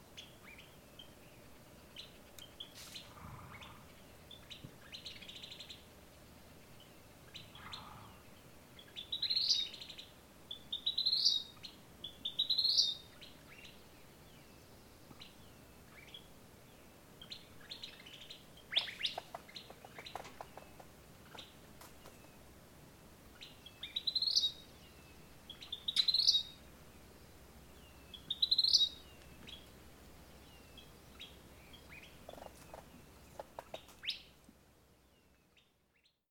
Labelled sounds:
Vermilion Flycatcher (Pyrocephalus obscurus)
- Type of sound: song